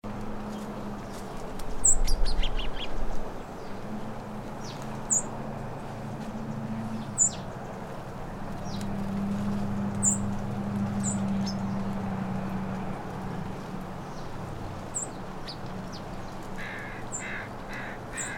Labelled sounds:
Golden-crowned Sparrow (Zonotrichia atricapilla)
- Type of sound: call
- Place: Swan Lake, Victoria, Vancouver Island, BC, Canada
- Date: 2012-11-11 08:48